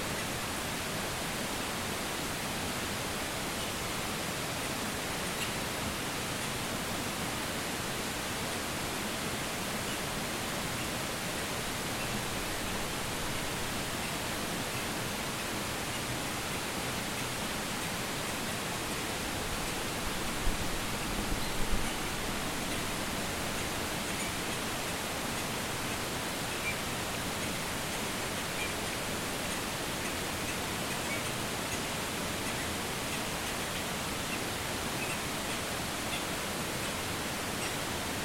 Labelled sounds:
Red-bellied Grackle (Hypopyrrhus pyrohypogaster)
- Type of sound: call